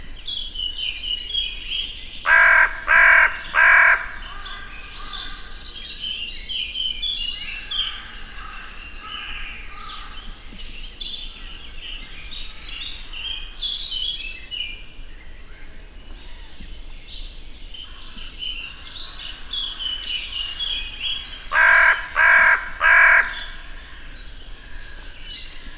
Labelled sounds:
Carrion Crow (Corvus corone)
- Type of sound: call
- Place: Bagnères-de-Bigorre, Hautes-Pyrénées, Languedoc-Roussillon Midi-Pyrénées, France
- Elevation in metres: 750
- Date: 2016-07-01 13:00
- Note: 65 - Bagnères-de-Bigorre, Vallon du Salut. Le 1er juillet 2016. Normalized